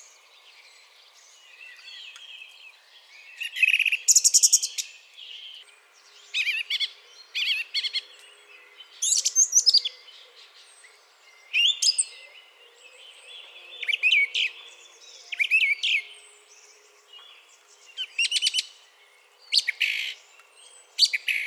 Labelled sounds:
Song Thrush (Turdus philomelos)
- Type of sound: song